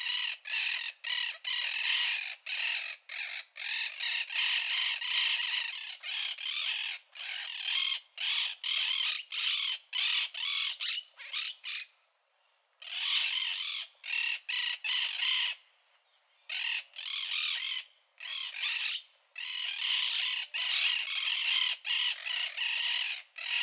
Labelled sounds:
Monk Parakeet (Myiopsitta monachus)
- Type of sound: call